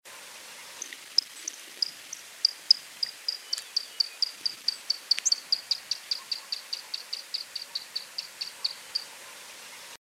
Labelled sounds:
Streak-fronted Thornbird (Phacellodomus striaticeps)
- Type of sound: call
- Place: Bombeo, Cochabamba, Bolivia
- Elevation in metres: 3800
- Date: 2021-02-24 17:04
- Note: DCB 830-2f